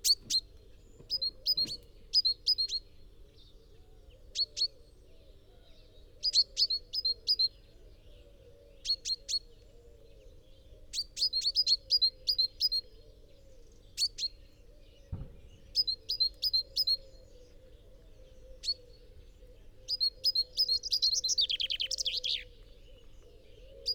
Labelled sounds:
Great Tit (Parus major)
- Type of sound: call